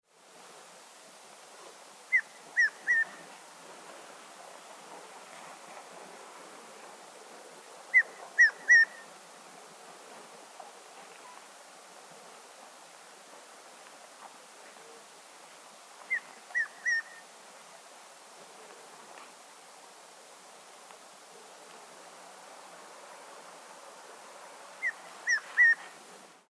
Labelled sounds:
Tawny Antpitta (Grallaria quitensis)
- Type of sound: song
- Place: Parque Natural Los Nevados, Colombia
- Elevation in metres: 4000
- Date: 2017-02-09 07:29
- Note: Habitat: paramo